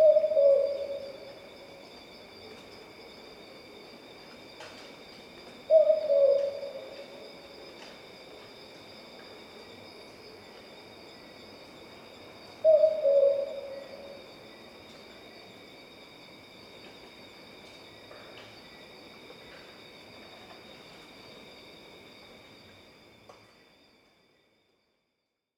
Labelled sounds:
Australian Boobook (Ninox boobook)
- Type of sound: song